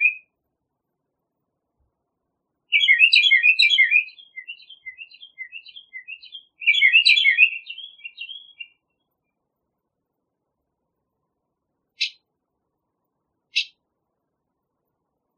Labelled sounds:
Northern Mockingbird (Mimus polyglottos)
- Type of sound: call